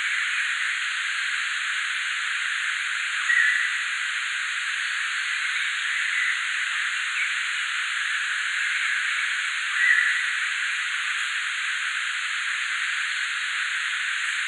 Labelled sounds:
Green-headed Oriole (Oriolus chlorocephalus)
- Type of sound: call